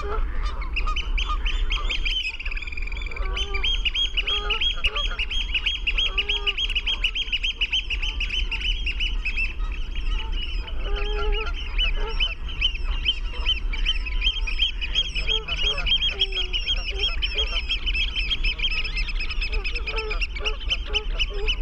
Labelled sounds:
Canada Goose (Branta canadensis)
- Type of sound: call